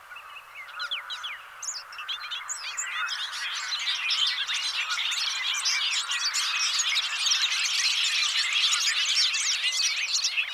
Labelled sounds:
Bobolink (Dolichonyx oryzivorus)
- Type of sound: song